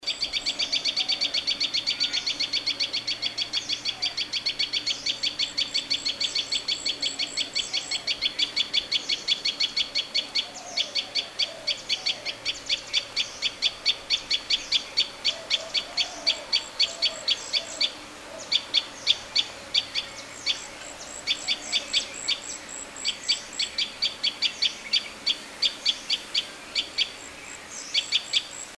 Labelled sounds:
Common Tailorbird (Orthotomus sutorius)
- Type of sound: call
- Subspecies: luteus
- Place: Nameri Eco Camp, Potasali, Assam, India
- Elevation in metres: 100
- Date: 2012-11-27 16:30